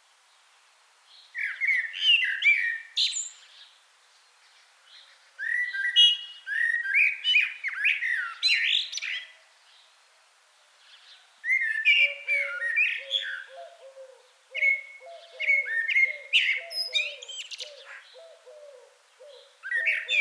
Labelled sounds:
Common Blackbird (Turdus merula)
- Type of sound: song